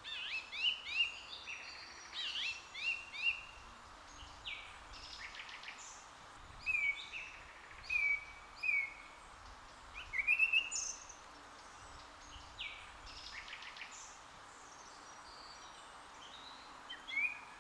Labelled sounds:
Song Thrush (Turdus philomelos)
- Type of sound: song